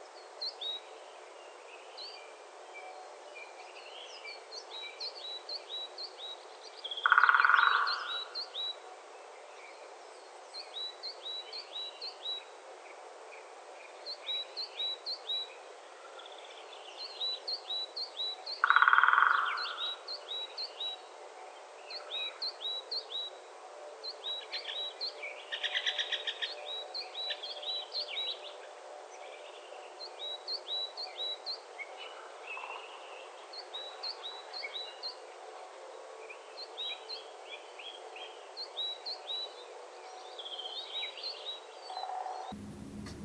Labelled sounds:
Great Spotted Woodpecker (Dendrocopos major)